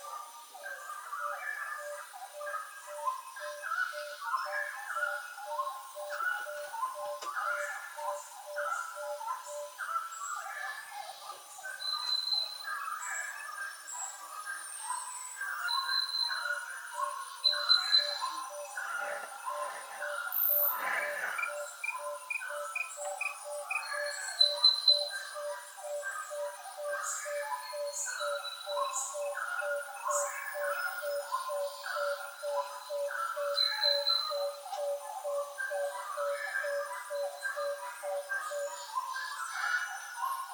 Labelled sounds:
Grey-cowled Wood Rail (Aramides cajaneus)
- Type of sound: song